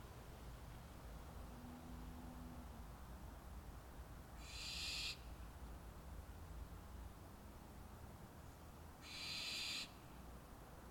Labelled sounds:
Western Barn Owl (Tyto alba)